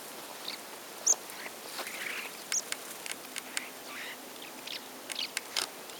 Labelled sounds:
Common Starling (Sturnus vulgaris)
- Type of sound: flight call, short distance flight call
- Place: Tal Chapar, Rajasthan, India
- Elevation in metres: 300
- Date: 2014-01-06 05:00